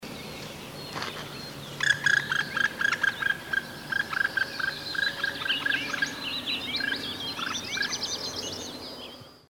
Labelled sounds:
Black Woodpecker (Dryocopus martius)
- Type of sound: flight call
- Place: Gurre Sø, Denmark
- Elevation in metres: 10
- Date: 1982-05-25